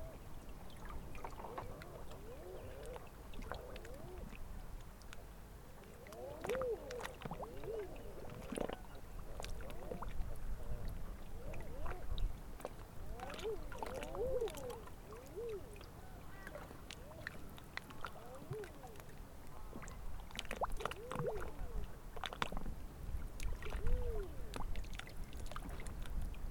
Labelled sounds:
Common Eider (Somateria mollissima)
- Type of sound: call